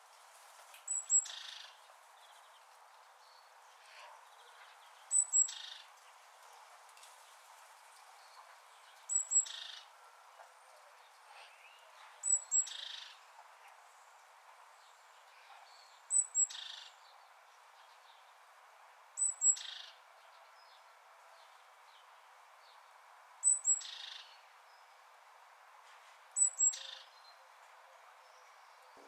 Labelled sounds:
Great Tit (Parus major)
- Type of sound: song
- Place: Arrondissement Roeselare (near Roeselare), West-Vlaanderen, Vlaams Gewest, Belgium
- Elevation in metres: 20
- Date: 2023-02-19 15:30